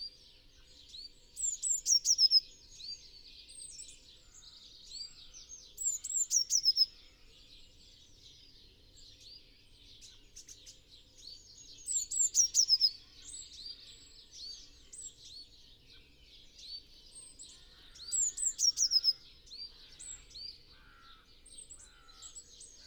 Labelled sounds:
Eurasian Blue Tit (Cyanistes caeruleus)